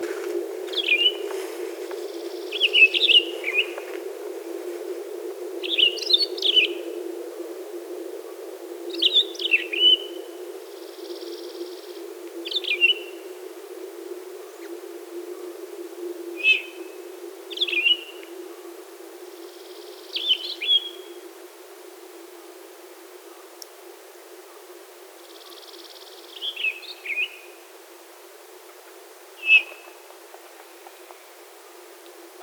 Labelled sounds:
Townsend's Solitaire (Myadestes townsendi)
- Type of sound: song
- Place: Walker Ranch, Boulder County, Colorado, United States
- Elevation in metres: 2200
- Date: 2013-03-30 09:32
- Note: Wind noise filtered below about 100Hz, and signal amplified. Same birds as in XC172428. Bird was atop a fir near the trail, about 9m up. Sporadic song with a rather hoarse call note. Habitat is ponderosa pine woodland/forest in Front Range pediment